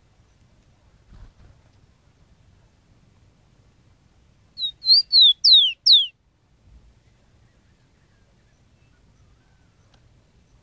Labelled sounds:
Rufous-collared Sparrow (Zonotrichia capensis)
- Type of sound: song